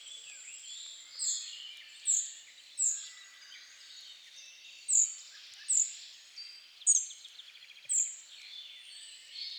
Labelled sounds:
Spotted Flycatcher (Muscicapa striata)
- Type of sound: call
- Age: adult
- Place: Arrondissement de Montbard (near Chassey), Côte-d'Or, Bourgogne-Franche-Comté, France
- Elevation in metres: 340
- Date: 2023-05-21 08:00
- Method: in the hand